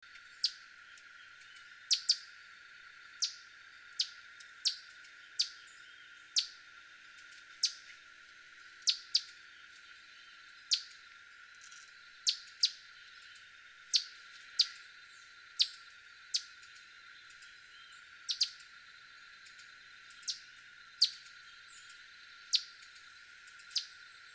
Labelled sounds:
Ruby-crowned Tanager (Tachyphonus coronatus)
- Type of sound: call
- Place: IPEF, Piracicaba, São Paulo, Brazil
- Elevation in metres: 600
- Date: 2019-05-28 05:30